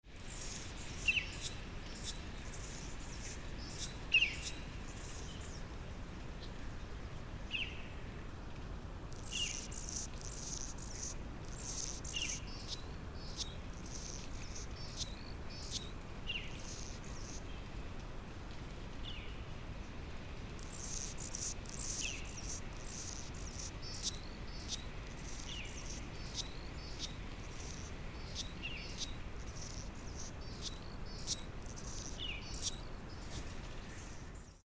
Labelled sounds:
Anna's Hummingbird (Calypte anna)
- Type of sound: Song
- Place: Brier, WA, United States
- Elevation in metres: 103
- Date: 2009-12-20 13:45